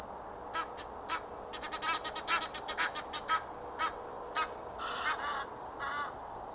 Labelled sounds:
Egyptian Goose (Alopochen aegyptiaca)
- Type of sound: flight call
- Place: bernissart, Belgium
- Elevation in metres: 20
- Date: 2020-09-01 06:00
- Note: Sound trap EM172 + ZOOM H5.HP Filter 1000Hz, -6dB